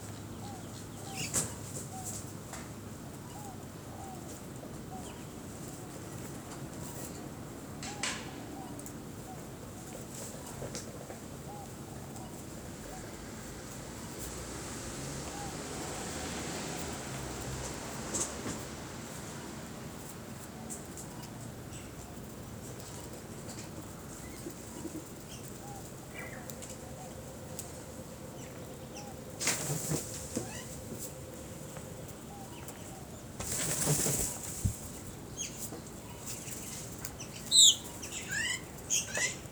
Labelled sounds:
Australian White Ibis (Threskiornis molucca)
- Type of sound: call